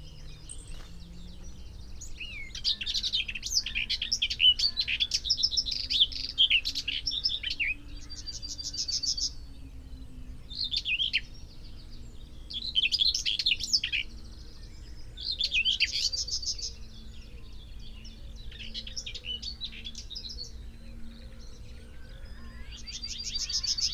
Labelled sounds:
Common Whitethroat (Curruca communis)
- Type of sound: song